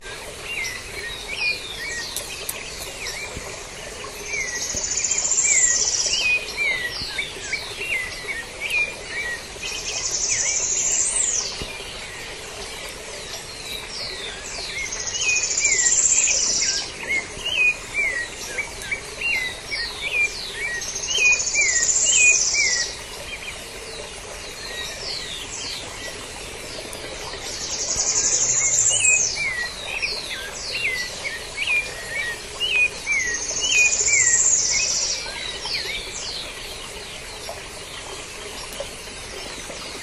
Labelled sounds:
Rufous-bellied Thrush (Turdus rufiventris)
- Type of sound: song
- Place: Arroyo Mataojo -Salto, Uruguay
- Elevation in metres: 140
- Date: 2011-11-23 05:30